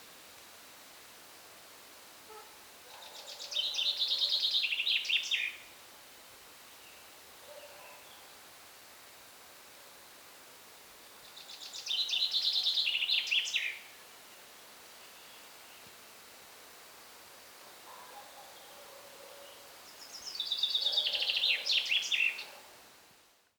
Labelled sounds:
Common Chaffinch (Fringilla coelebs)
- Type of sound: song